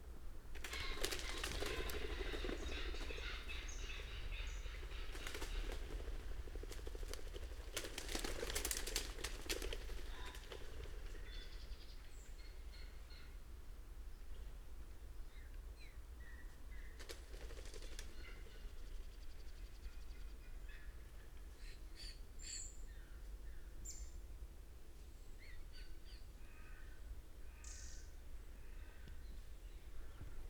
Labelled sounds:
Common Pheasant (Phasianus colchicus)
- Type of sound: call
- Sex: female, male
- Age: adult
- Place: Ryedale District, (near West Lutton), North Yorkshire, England, United Kingdom
- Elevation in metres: 100
- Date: 2020-11-25 08:30